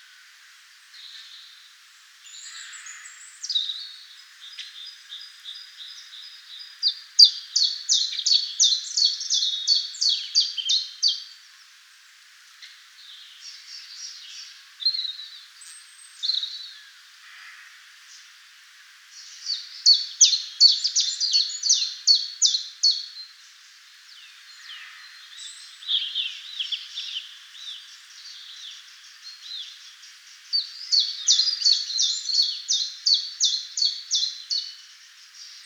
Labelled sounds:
Common Chiffchaff (Phylloscopus collybita)
- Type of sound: song